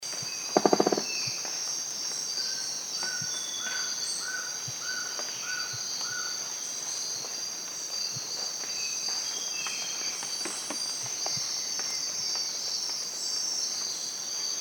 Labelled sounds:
Guayaquil Woodpecker (Campephilus gayaquilensis)
- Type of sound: drum, tapping, calls
- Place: Ecuador NW of La Celica, Pichincha, Ecuador
- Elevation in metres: 250
- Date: 2001-07-31 06:45